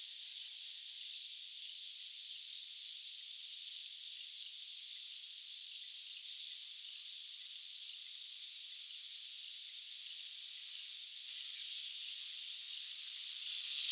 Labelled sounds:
Fire-tailed Myzornis (Myzornis pyrrhoura)
- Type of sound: call
- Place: Dirang, India
- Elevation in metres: 2700
- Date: 2024-02-18 15:00